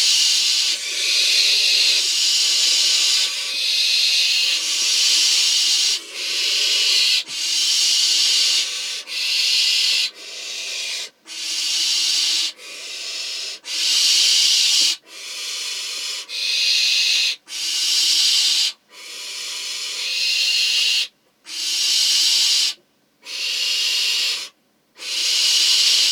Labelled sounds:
Western Barn Owl (Tyto alba)
- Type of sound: begging call